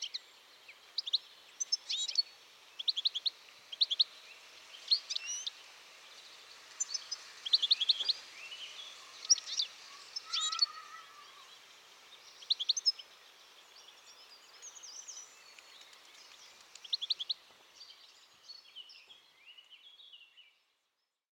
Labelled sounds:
European Goldfinch (Carduelis carduelis)
- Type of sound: song